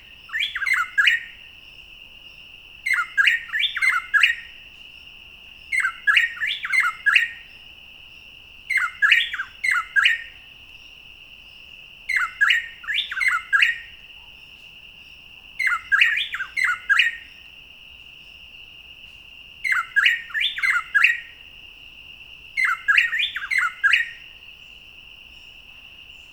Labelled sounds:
Rosy Thrush-tanager (Rhodinocichla rosea)
- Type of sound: song